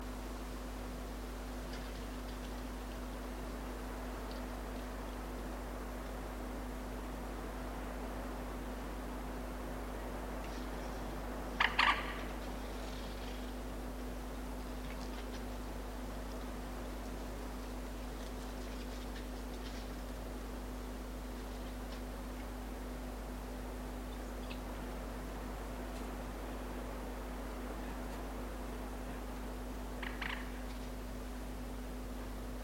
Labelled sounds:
Common Moorhen (Gallinula chloropus)
- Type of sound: call, nocturnal flight call
- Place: Driel, Overbetuwe, Gelderland, Netherlands
- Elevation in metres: 10
- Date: 2017-05-01 00:30